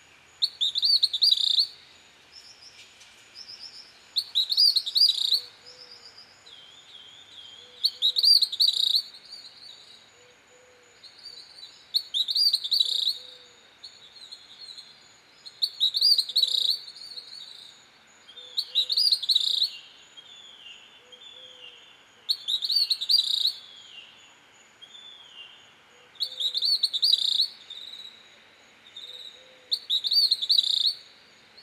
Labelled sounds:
Grey Kingbird (Tyrannus dominicensis)
- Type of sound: dawn song